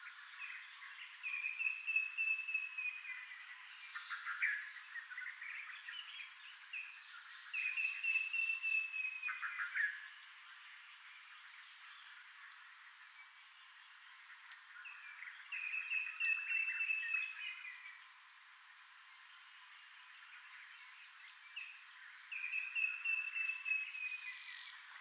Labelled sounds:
Blue-breasted Kingfisher (Halcyon malimbica)
- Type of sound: song
- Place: Nyachisala Forest, Kakoma, Mwinilunga, Northwestern Province, Zambia
- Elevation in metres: 1400
- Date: 2019-10-05 17:30